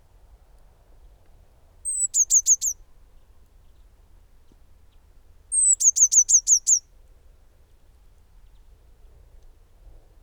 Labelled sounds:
Eurasian Blue Tit (Cyanistes caeruleus)
- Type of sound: call